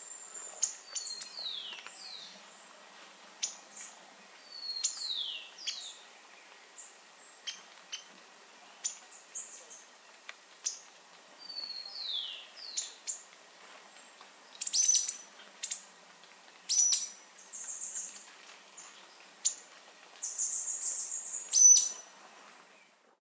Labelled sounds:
Rufous-breasted Flycatcher (Leptopogon rufipectus)
- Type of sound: call